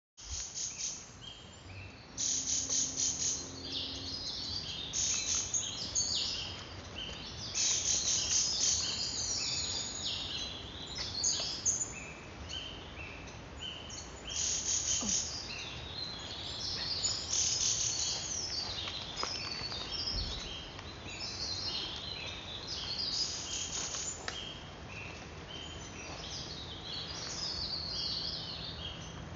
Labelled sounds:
Eyebrowed Jungle Flycatcher (Vauriella gularis)
- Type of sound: song
- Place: Ranau District (near Kundasang), Bahagian Pantai Barat, Sabah, Malaysia
- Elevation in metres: 1800
- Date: 2022-11-06 07:29
- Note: No filters or other modification to recording